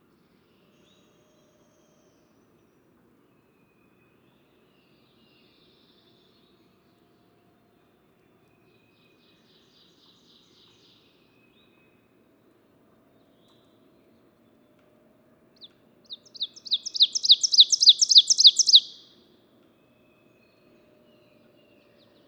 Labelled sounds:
Ovenbird (Seiurus aurocapilla)
- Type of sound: song